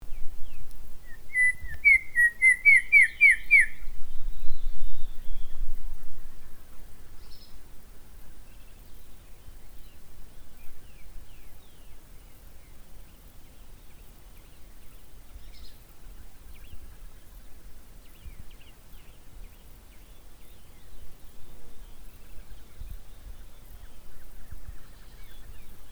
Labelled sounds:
White-browed Antpitta (Hylopezus ochroleucus)
- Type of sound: song
- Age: adult
- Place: Morro do Chapéu, Bahia, Brazil
- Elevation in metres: 1100
- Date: 2023-01-26 06:42